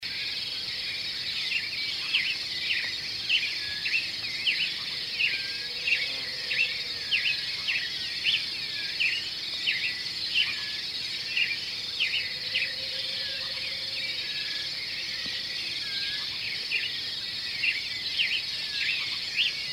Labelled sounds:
Tooth-billed Tanager (Piranga lutea)
- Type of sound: song
- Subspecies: lutea
- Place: Zamora-Chinchipe: SE Zumba: turnoff to Chito on La Chonta - El Chorro road, Ecuador
- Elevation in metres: 1100
- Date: 2004-02-12 06:03